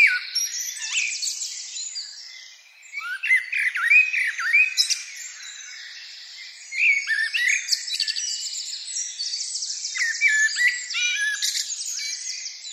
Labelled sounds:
Common Blackbird (Turdus merula)
- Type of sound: song